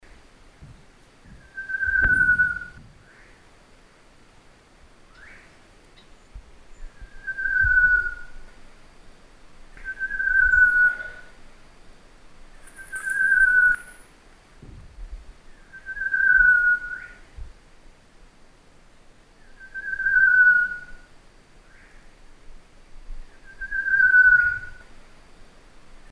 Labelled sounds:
Black-throated Shrikebill (Clytorhynchus nigrogularis)
- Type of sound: song
- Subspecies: nigrogularis
- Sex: male
- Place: Vunisea-Namara Rd., Kadavu, Fiji
- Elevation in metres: 200
- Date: 2015-08-13 01:30